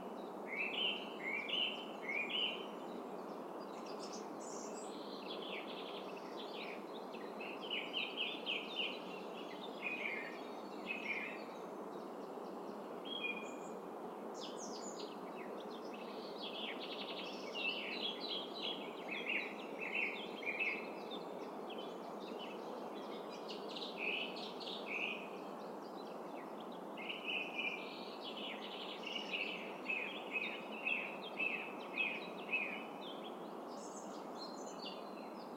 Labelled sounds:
Song Thrush (Turdus philomelos)
- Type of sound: song